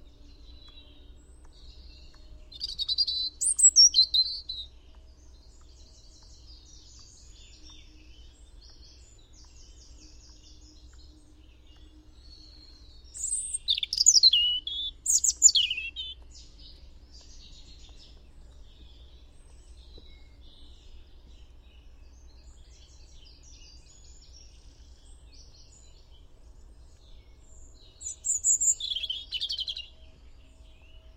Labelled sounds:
European Robin (Erithacus rubecula)
- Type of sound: song